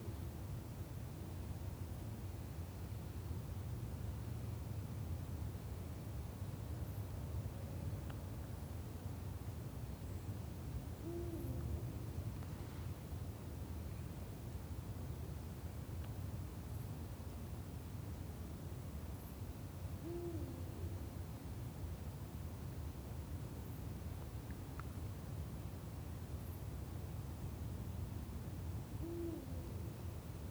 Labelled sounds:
Eurasian Eagle-Owl (Bubo bubo)
- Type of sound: song